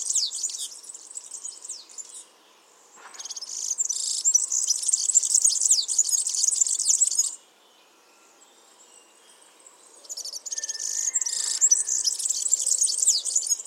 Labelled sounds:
European Serin (Serinus serinus)
- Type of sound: song